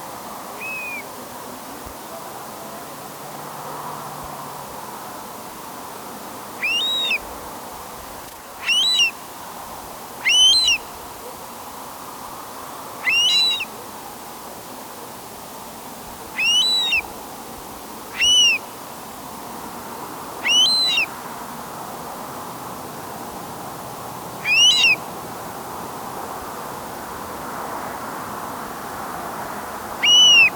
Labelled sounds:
Eurasian Stone-curlew (Burhinus oedicnemus)
- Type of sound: call